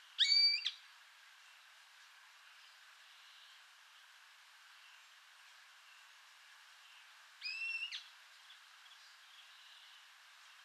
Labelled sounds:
Eared Quetzal (Euptilotis neoxenus)
- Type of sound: call